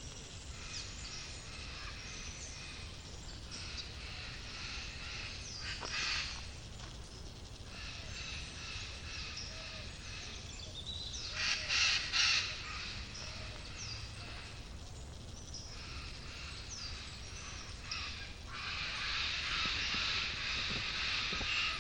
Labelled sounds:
Chestnut-fronted Macaw (Ara severus)